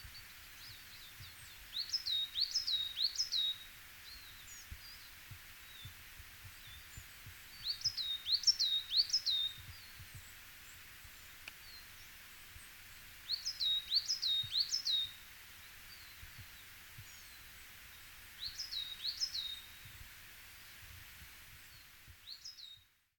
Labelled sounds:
Coal Tit (Periparus ater)
- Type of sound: song